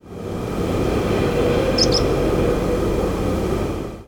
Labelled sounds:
Meadow Pipit (Anthus pratensis)
- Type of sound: flight call
- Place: Casa Vilanova, Barcelona, Catalunya, Spain
- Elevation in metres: 20
- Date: 2020-11-29 07:24